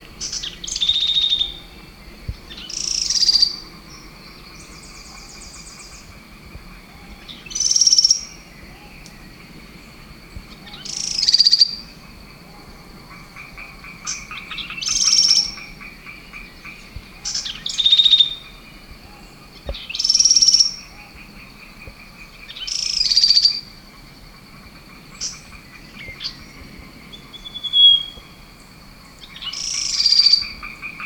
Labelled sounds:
Mountain Tailorbird (Phyllergates cucullatus)
- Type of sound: alarm call, song
- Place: North Taliabu, Kepulauan Sula, North Maluku, Indonesia
- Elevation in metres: 800
- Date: 2013-12-06 15:00
- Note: Slight noise removal. Responding to playback